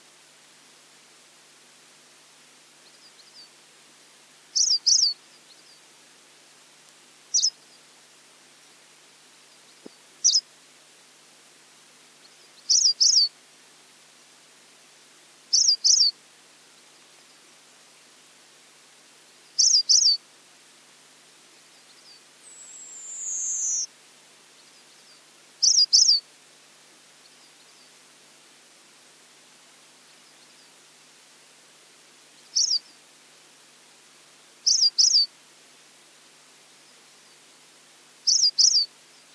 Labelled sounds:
Hume's Leaf Warbler (Phylloscopus humei)
- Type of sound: call